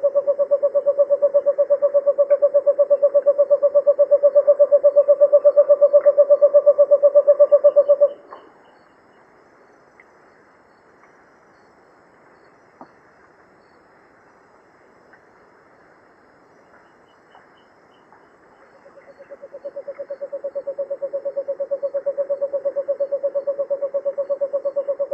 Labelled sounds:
Tawny-bellied Screech Owl (Megascops watsonii)
- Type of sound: song